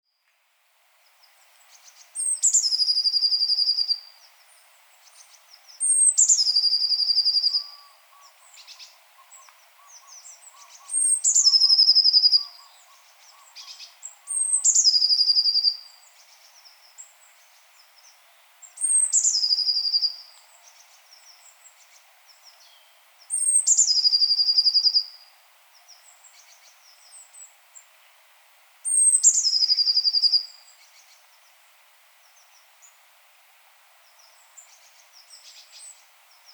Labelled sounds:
Eurasian Blue Tit (Cyanistes caeruleus)
- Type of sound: song
- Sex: male
- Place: Gmina Iłowo-Osada (near Iłowo-Osada), Działdowo County, Warmian-Masurian Voivodeship, Poland
- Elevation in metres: 150
- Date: 2014-02-23 08:30
- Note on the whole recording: Habitat: wet mixed forest